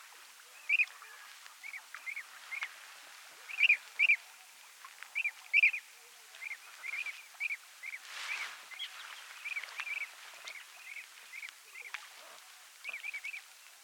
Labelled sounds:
Blue-cheeked Bee-eater (Merops persicus)
- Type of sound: call
- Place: Pointe Saint-Georges, Oussouye, Casamance, Senegal
- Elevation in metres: 10
- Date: 2023-02-10 16:00